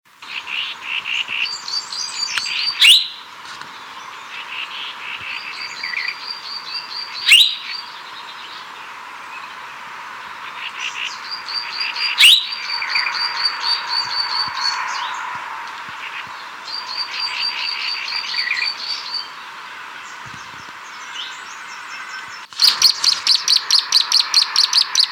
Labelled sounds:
Karoo Prinia (Prinia maculosa)
- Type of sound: song
- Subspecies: maculosa
- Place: Kirstenbosch National Botanical Gradens, Cape Town, Cape Town, Western Cape, South Africa
- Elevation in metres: 130
- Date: 2009-07-19 10:00